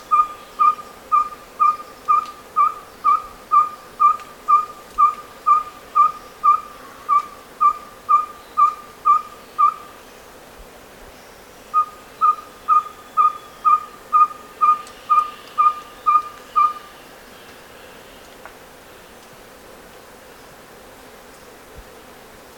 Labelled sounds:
Ferruginous Pygmy Owl (Glaucidium brasilianum)
- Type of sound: song